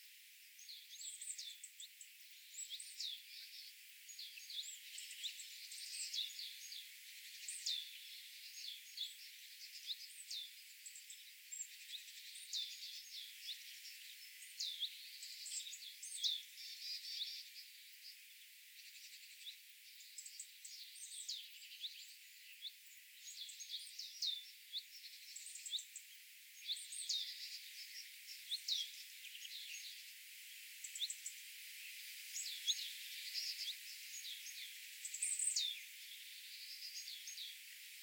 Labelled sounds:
Marsh Tit (Poecile palustris)
- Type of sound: call